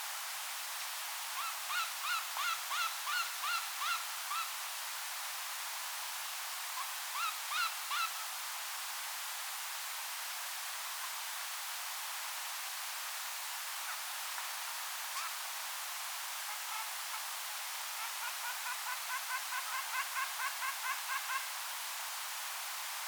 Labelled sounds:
Shelley's Greenbul (Arizelocichla masukuensis)
- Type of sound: call